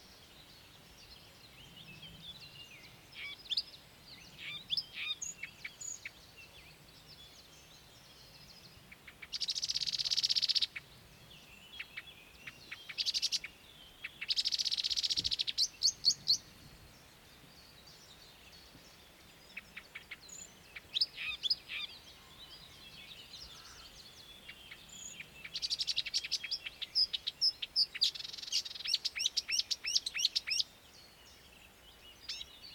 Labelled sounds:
Marsh Warbler (Acrocephalus palustris)
- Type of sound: song